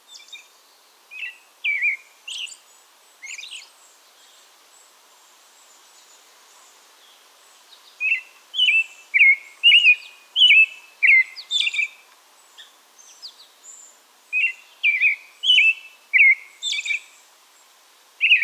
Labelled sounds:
American Robin (Turdus migratorius)